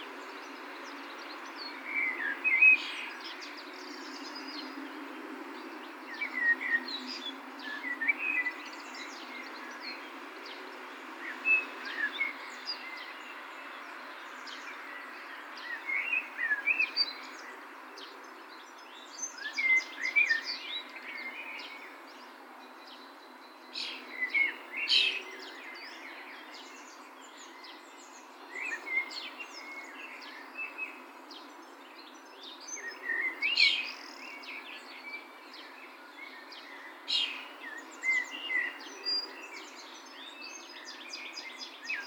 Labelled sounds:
Common Blackbird (Turdus merula)